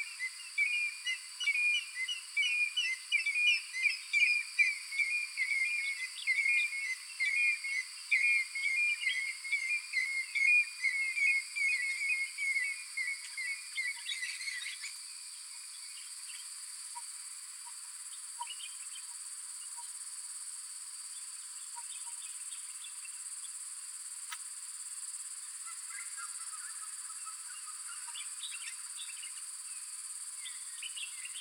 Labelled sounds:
African Grey Hornbill (Lophoceros nasutus)
- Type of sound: song